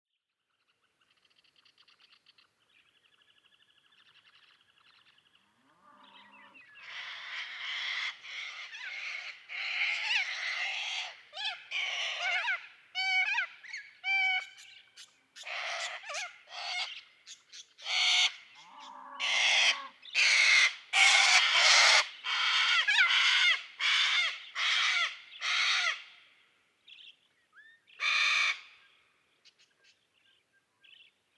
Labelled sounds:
Little Corella (Cacatua sanguinea)
- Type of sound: call
- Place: Sturt NP, Olive Downs area, New South Wales, Australia
- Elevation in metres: 190
- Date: 2020-08-27 07:00